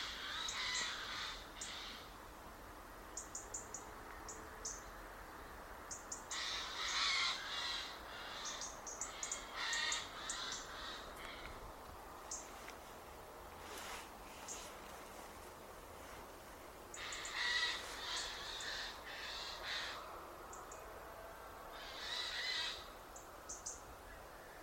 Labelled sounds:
Eurasian Jay (Garrulus glandarius)
- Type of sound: call